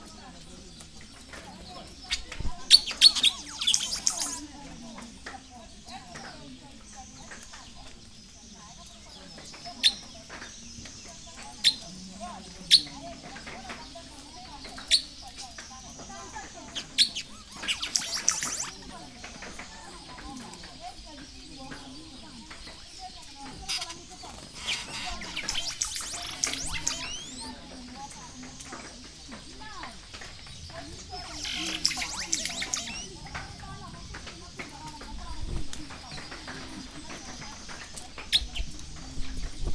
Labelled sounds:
Black-necked Weaver (Ploceus nigricollis)
- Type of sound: call, song
- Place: Coagri, Quinhámel, Biombo, Guinea-Bissau
- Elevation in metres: 10
- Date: 2023-06-20 17:30